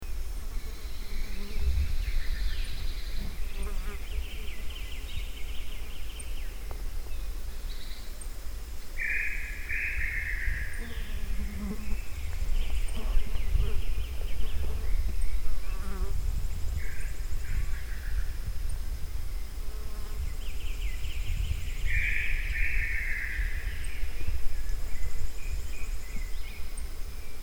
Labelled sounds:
Tataupa Tinamou (Crypturellus tataupa)
- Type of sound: song
- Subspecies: tataupa
- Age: adult
- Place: Forestal Belga (Cruce Caballero), San Pedro, Misiones, Argentina
- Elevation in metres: 420
- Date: 2019-10-14 12:00
- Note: BLL525-11 "AVES ARGENTINAS/AOP Inventario Fauna"